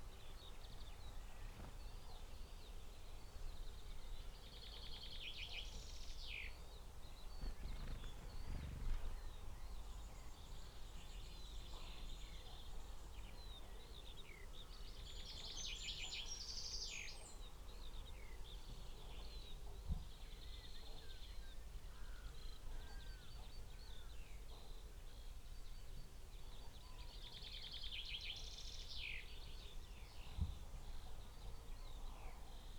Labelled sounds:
Willow Warbler (Phylloscopus trochilus)